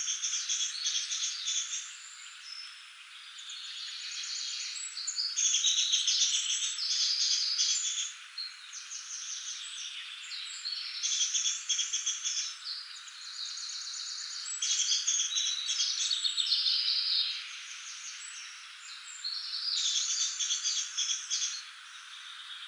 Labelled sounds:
Song Thrush (Turdus philomelos)